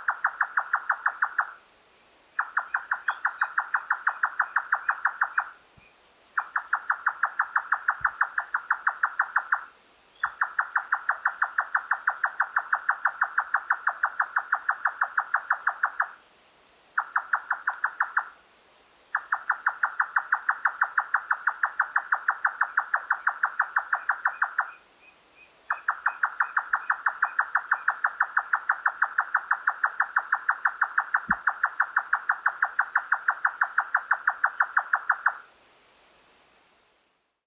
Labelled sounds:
Grey Nightjar (Caprimulgus jotaka)
- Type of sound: song